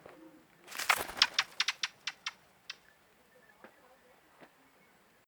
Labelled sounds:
Ring Ouzel (Turdus torquatus)
- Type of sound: flight call
- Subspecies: torquatus
- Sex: male
- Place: Gänsbrunnen, Thal District, Canton of Solothurn, Switzerland
- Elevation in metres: 950
- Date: 2015-10-10 12:00